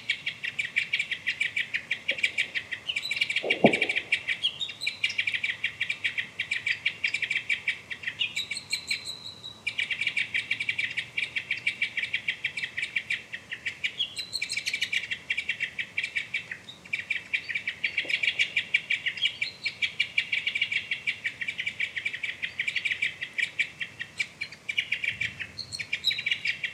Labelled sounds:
Parrot Crossbill (Loxia pytyopsittacus)
- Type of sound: excitement call